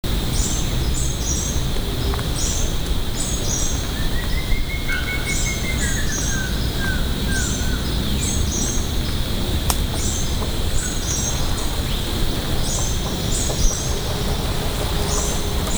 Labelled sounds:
Spot-breasted Antvireo (Dysithamnus stictothorax)
- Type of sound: song
- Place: RPPN Serra Bonita, Camacan, Bahia., Brazil
- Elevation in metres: 850
- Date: 2014-10-30 10:17